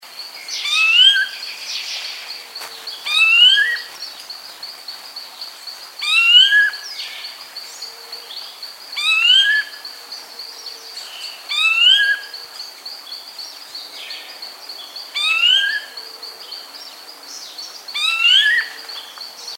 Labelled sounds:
Ecuadorian Thrush (Turdus maculirostris)
- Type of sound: call
- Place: Cerro Blanco Reserva, Guayas, Ecuador
- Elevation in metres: 30
- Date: 2002-01-07 15:00